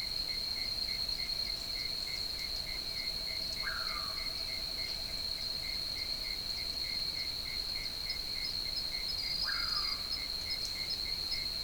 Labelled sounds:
Ocellated Poorwill (Nyctiphrynus ocellatus)
- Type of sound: song